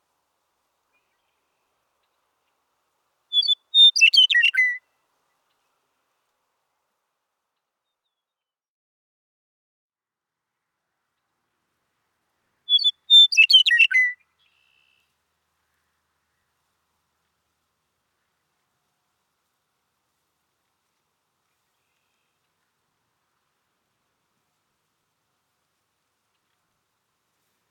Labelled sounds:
Western Meadowlark (Sturnella neglecta)
- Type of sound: song